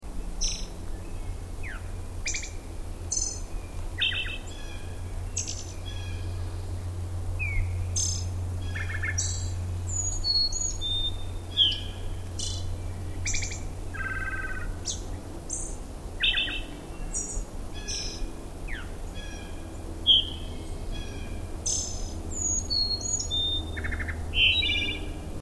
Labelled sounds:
Wood Thrush (Hylocichla mustelina)
- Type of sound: song, alt song
- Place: Glassboro WMA, NJ, United States
- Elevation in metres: 5
- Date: 2007-05-06